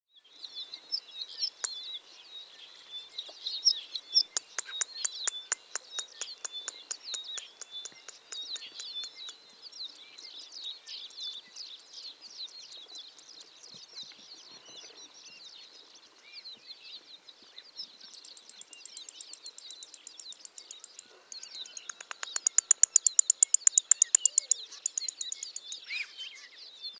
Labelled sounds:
Wing-snapping Cisticola (Cisticola ayresii)